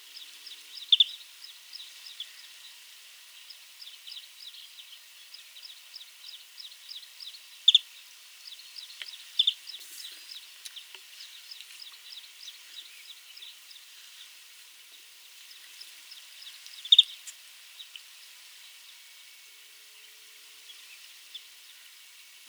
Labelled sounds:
Lesser Sand Plover (Charadrius mongolus)
- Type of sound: call